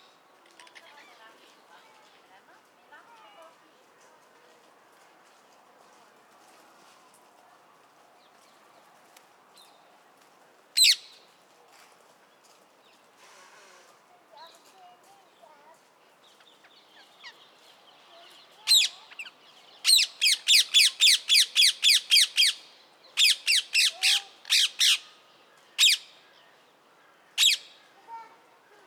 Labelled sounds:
Rose-ringed Parakeet (Psittacula krameri)
- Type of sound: call